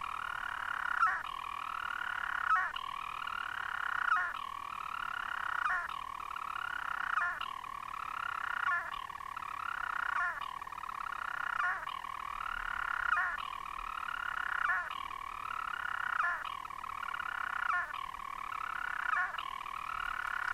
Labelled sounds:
European Storm Petrel (Hydrobates pelagicus)
- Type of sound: song